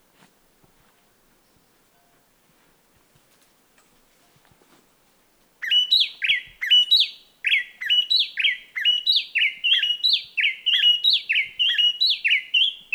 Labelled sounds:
Long-billed Wren (Cantorchilus longirostris)
- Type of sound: canto